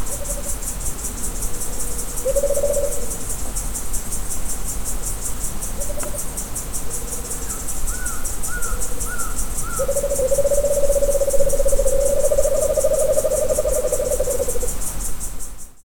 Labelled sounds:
Rufous-capped Motmot (Baryphthengus ruficapillus)